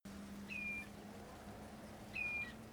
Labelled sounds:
Common Redshank (Tringa totanus)
- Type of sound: call
- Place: Gmina Rydzyna (near Dąbcze), leszczyński, wielkopolskie, Poland
- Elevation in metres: 90
- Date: 2020-08-14 18:05